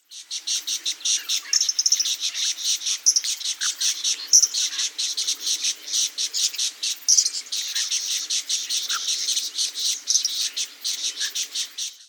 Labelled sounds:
White-browed Scrubwren (Sericornis frontalis)
- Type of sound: call
- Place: Barren Grounds, New South Wales, Australia
- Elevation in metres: 600
- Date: 2013-11-09 08:30
- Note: Scolding call